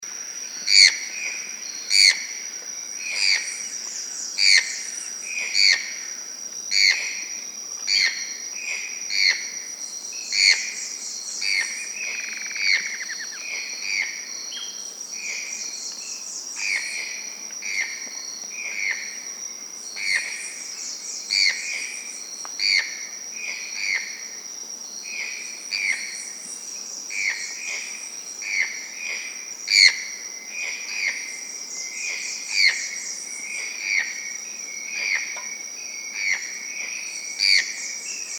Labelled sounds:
Channel-billed Toucan (Ramphastos vitellinus)
- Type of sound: song
- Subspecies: ariel
- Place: Estação Veracruz, Porto Seguro, BA, Brazil
- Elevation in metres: 80
- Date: 2007-09-24 05:53
- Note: Two birds singing from a high perch